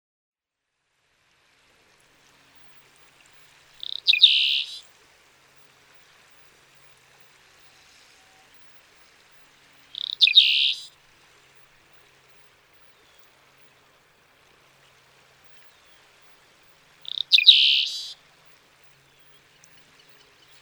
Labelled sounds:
Seaside Sparrow (Ammospiza maritima)
- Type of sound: song
- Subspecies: maritima
- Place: Barn Island Wildlife Management Area, New London Co., Connecticut, United States
- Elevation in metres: 3
- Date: 2010-05-08 9:50